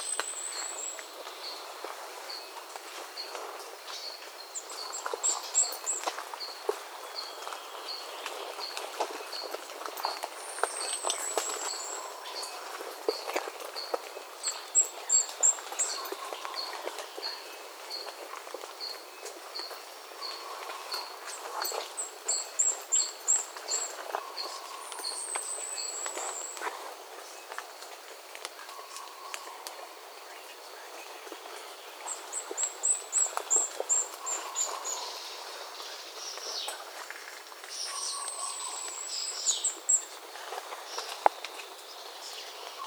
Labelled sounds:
Grey-crowned Tetraka (Xanthomixis cinereiceps)
- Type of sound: song